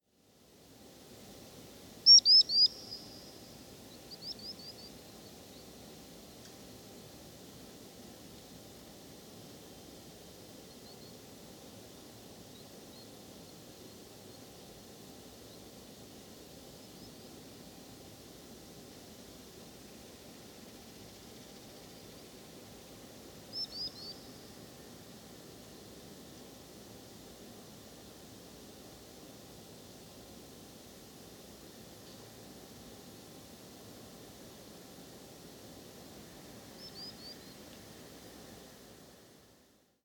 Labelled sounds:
Common Sandpiper (Actitis hypoleucos)
- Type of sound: nocturnal flight call
- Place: Tarnos, Landes, Nouvelle-Aquitaine, France
- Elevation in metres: 40
- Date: 2020-08-03 04:04
- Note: Filters used : high pass filter : 1000 kHz - 12 dB, amplify : 10dB, fade in, fade out